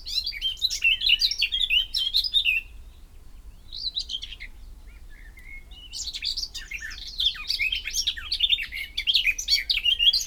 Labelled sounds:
Garden Warbler (Sylvia borin)
- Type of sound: song